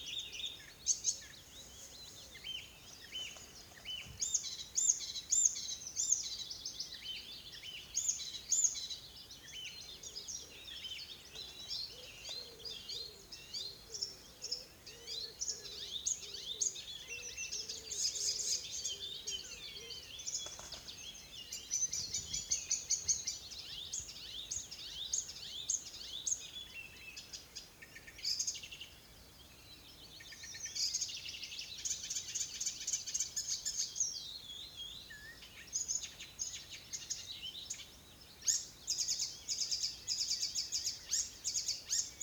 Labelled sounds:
Icterine Warbler (Hippolais icterina)
- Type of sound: song